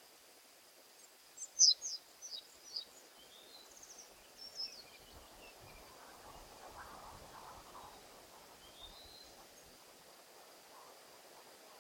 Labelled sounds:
Semicollared Flycatcher (Ficedula semitorquata)
- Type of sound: song